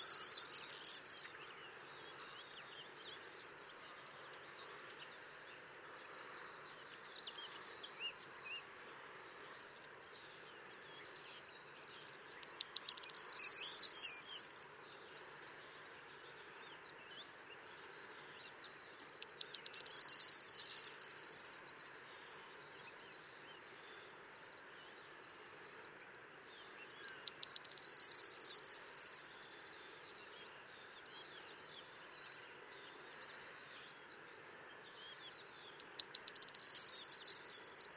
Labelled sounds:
Corn Bunting (Emberiza calandra)
- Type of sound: song